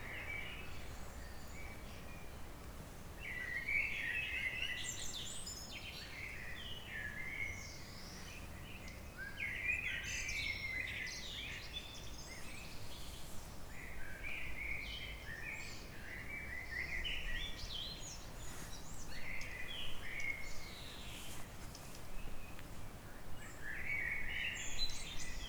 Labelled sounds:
Common Blackbird (Turdus merula)
- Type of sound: song